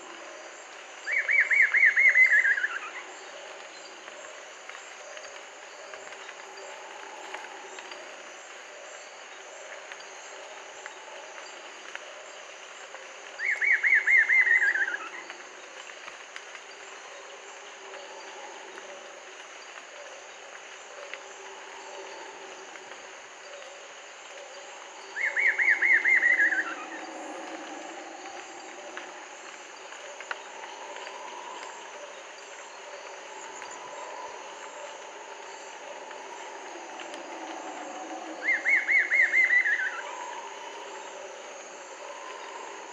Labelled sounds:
Amazonian Barred Woodcreeper (Dendrocolaptes certhia)
- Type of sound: song